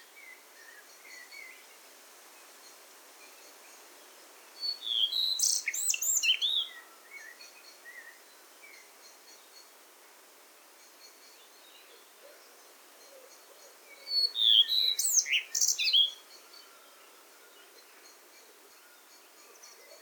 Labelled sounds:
Common Redstart (Phoenicurus phoenicurus)
- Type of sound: song